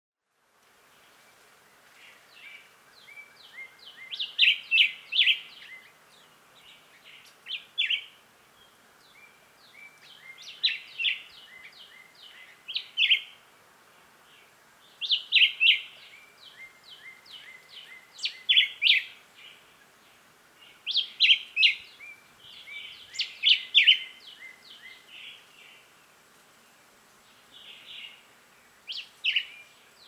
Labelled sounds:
Black-whiskered Vireo (Vireo altiloquus)
- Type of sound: song
- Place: National Key Deer Refuge, No Name Key, Monroe Co., Florida, United States
- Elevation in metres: 0
- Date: 2014-07-05 10:06